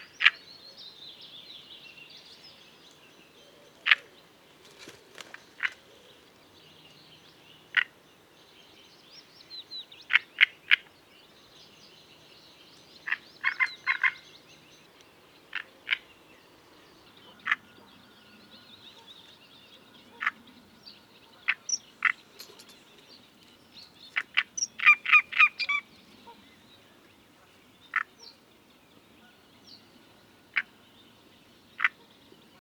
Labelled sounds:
Great Reed Warbler (Acrocephalus arundinaceus)
- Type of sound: call